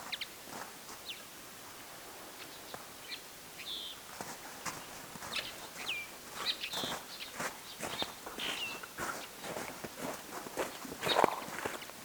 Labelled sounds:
Common Linnet (Linaria cannabina)
- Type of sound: call